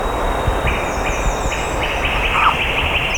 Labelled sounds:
Great Crested Flycatcher (Myiarchus crinitus)
- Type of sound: call
- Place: Michigan, Port Huron SGA, United States
- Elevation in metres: 210
- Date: 1994-06-04
- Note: Score is for series, not for single call